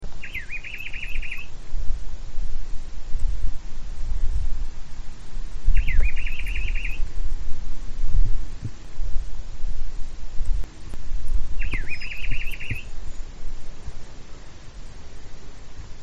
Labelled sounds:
Bar-winged Wren-Babbler (Spelaeornis troglodytoides)
- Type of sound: song
- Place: thrumsing la, Bhutan
- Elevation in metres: 850
- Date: 2013-04-12 06:30